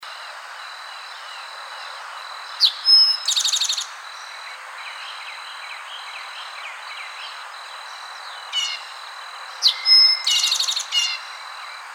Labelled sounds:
Eastern Towhee (Pipilo erythrophthalmus)
- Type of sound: song
- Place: Baton Rouge, East B. R. Parish, LA, United States
- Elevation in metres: 20
- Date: 2012-03-22 10:35
- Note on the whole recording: Natural song from male perched in pecan at about 4m, then hopping higher to about 10m. Suburban neighborhood